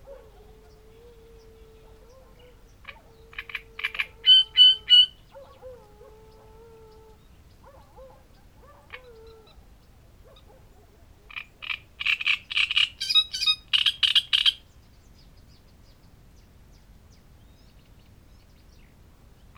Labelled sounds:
Great Reed Warbler (Acrocephalus arundinaceus)
- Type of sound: song